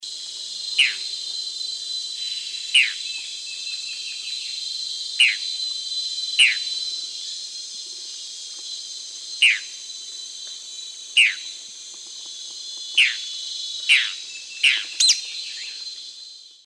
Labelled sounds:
Saturnine Antshrike (Thamnomanes saturninus)
- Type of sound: call
- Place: Borba, Amazonas, Brazil
- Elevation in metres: 70
- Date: 2004-08-15 08:20
- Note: Terra firme forest. A second type of call at the end of the cut